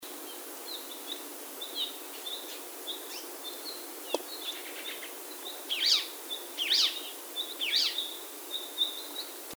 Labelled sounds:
Kauai Elepaio (Chasiempis sclateri)
- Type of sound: call
- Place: Alaka'i Swamp trail, Kaua'i, Hawaii, United States
- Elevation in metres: 1230
- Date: 2000-12-27 08:30